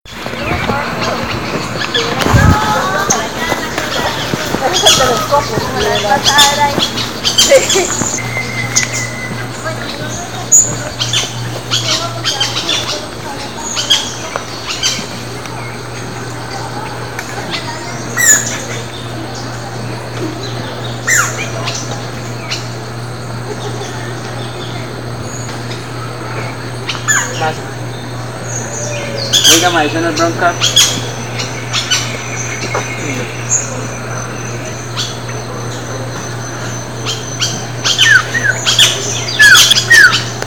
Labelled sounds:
Chestnut-colored Woodpecker (Celeus castaneus)
- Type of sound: call, song
- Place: La Selva Biological Station, Costa Rica
- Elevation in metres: 60
- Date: 2017-11-12 07:00